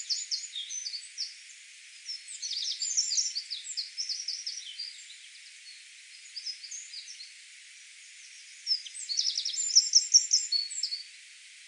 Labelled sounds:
Eurasian Wren (Troglodytes troglodytes)
- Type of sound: song